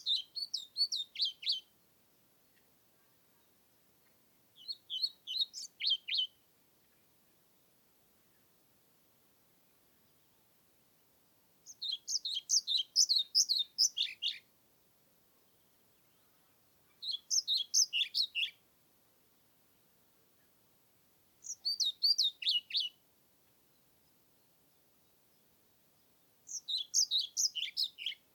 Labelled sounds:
European Pied Flycatcher (Ficedula hypoleuca)
- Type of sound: song